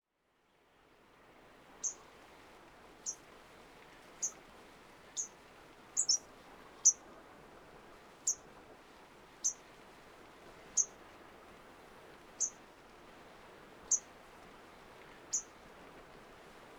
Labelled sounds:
Grey-sided Bush Warbler (Cettia brunnifrons)
- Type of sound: call
- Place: Dali-Cangshan UNESCO Global Geopark, Yunnan, China
- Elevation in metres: 2000
- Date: 2021-07-18 16:32